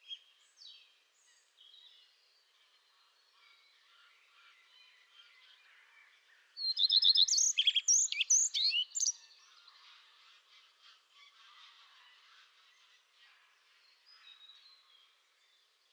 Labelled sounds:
Common Redstart (Phoenicurus phoenicurus)
- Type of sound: song